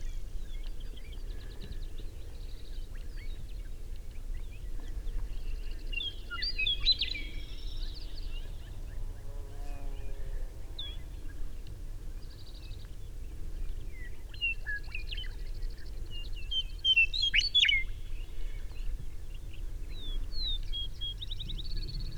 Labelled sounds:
Western Meadowlark (Sturnella neglecta)